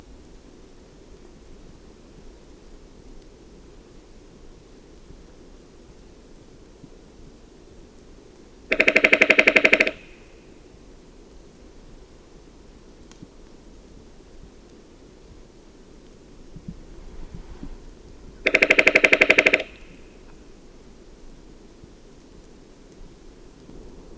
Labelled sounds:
Eurasian Three-toed Woodpecker (Picoides tridactylus)
- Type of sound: drumming
- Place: Heby Municipality, Uppsala län, Sweden
- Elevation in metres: 70
- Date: 2021-03-13 08:40